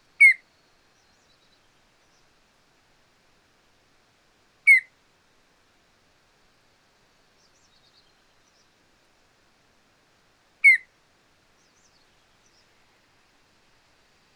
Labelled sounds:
Ayacucho Antpitta (Grallaria ayacuchensis)
- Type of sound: song